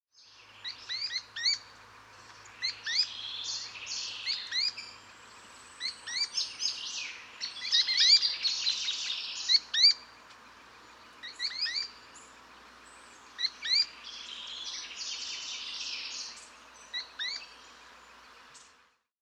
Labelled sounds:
Azara's Spinetail (Synallaxis azarae)
- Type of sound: song
- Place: Potreros de Yala, Jujuy, Argentina
- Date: 2013-10-19 08:00